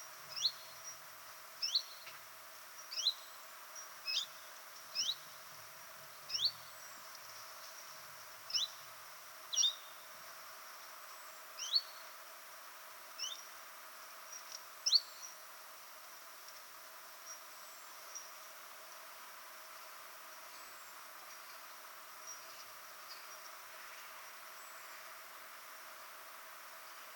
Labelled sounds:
Common Chiffchaff (Phylloscopus collybita)
- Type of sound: call